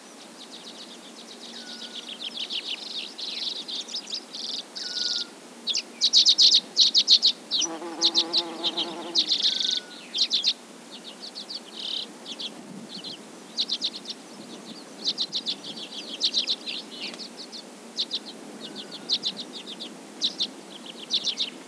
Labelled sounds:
Lesser Redpoll (Acanthis cabaret)
- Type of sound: flight call, song
- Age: adult
- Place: Gemeinde Brand bei Bludenz (near Brand bei Bludenz), Bludenz, Vorarlberg, Austria
- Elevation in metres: 1600
- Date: 2021-04-23 11:00